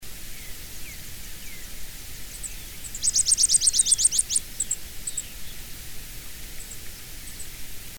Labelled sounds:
Grassland Yellow Finch (Sicalis luteola)
- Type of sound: song
- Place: Finca El Emporio (represa), Villa de Leyva, Boyaca, Colombia
- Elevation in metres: 2000
- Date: 2002-06-04